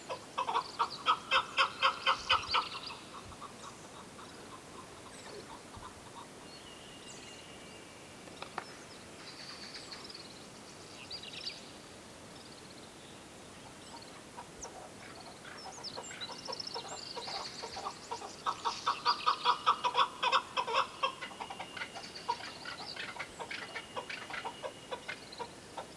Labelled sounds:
Chukar Partridge (Alectoris chukar)
- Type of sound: song